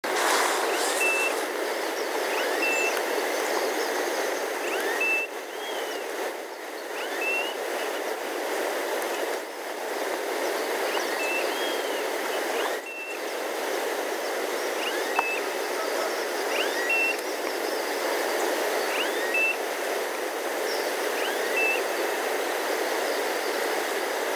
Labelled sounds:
Smooth-billed Ani (Crotophaga ani)
- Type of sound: song
- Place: RPPN Serra Bonita, Camacan, Bahia., Brazil
- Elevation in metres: 850
- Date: 2015-07-28 12:01